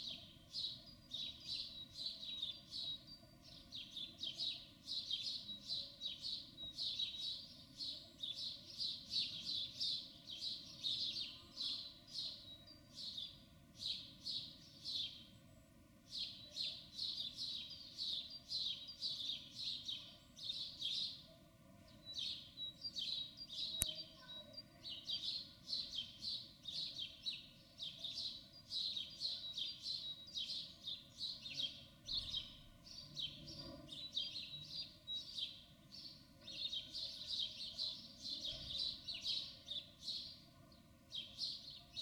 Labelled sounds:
House Sparrow (Passer domesticus)